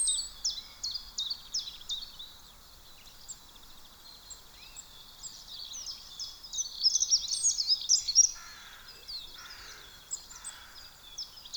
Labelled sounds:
Dunnock (Prunella modularis)